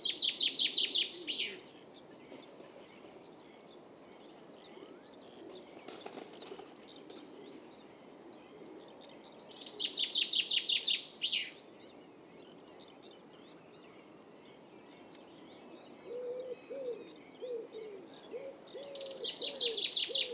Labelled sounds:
Common Chaffinch (Fringilla coelebs)
- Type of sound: song